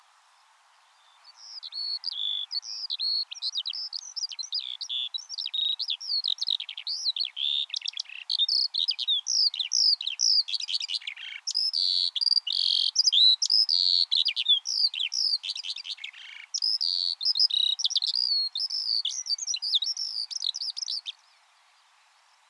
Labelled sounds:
Eurasian Skylark (Alauda arvensis)
- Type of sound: song
- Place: Réserve du GONm (near Saint-Sylvain), Calvados, Normandy, France
- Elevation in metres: 60
- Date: 2024-04-12 10:33